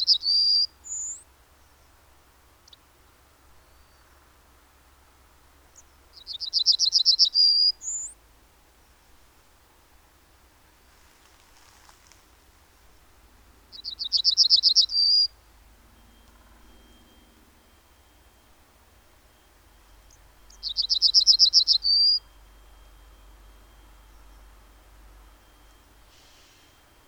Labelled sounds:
Yellowhammer (Emberiza citrinella)